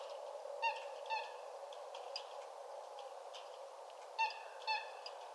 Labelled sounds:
Eurasian Coot (Fulica atra)
- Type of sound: nocturnal flight call
- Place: Arrondissement de Compiègne (near Candor), Oise, Hauts-de-France, France
- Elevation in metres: 70
- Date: 2023-01-17 02:44